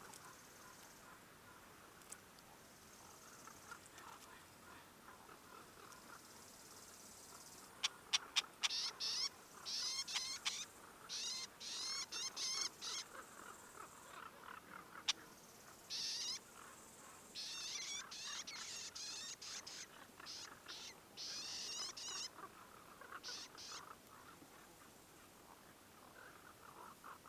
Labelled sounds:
Red-backed Shrike (Lanius collurio)